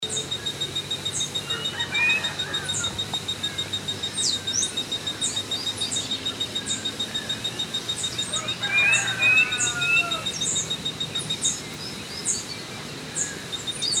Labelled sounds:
Striped Cuckoo (Tapera naevia)
- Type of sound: song
- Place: Azuay: upper Yunguilla Valley, Ecuador
- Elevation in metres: 1650
- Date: 1998-11-16 6:15